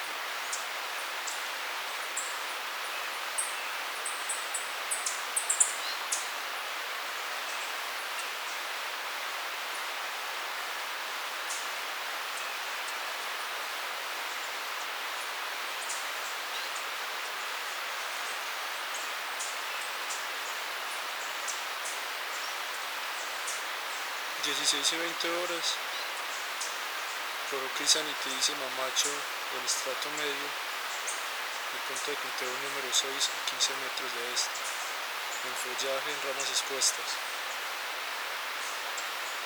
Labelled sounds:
Multicolored Tanager (Chlorochrysa nitidissima)
- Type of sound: song